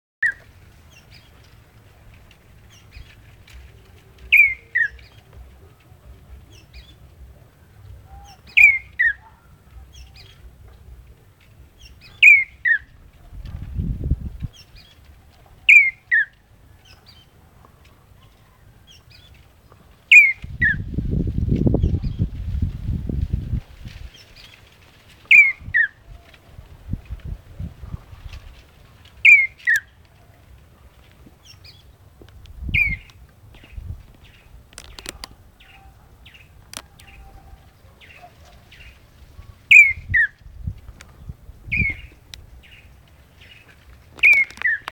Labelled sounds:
Long-billed Wren (Cantorchilus longirostris)
- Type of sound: song
- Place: Gravado nas caatigas preservadas de Pão de Açúcar-Alagoas-Brasil, Brazil
- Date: 2012-03-11
- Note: Gravado nas caatigas preservadas de Pão de Açúcar-Alagoas-Brasil